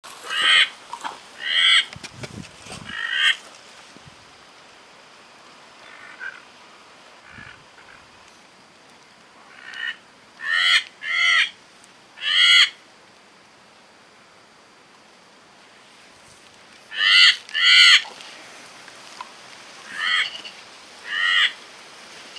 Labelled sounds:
Golden-collared Macaw (Primolius auricollis)
- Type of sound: song
- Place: Britânia, Goiás, Brazil
- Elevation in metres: 280
- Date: 2018-05-19 15:32